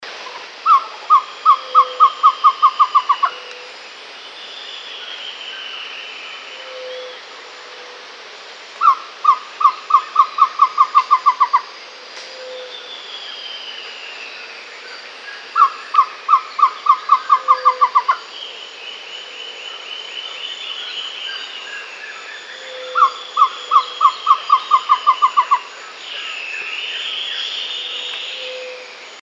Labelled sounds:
Blackish-grey Antshrike (Thamnophilus nigrocinereus)
- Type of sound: song
- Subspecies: cinereoniger
- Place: Ilha Anavilhanas, west of Manaus, Brazil
- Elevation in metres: 20
- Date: 2006-01-26 08:45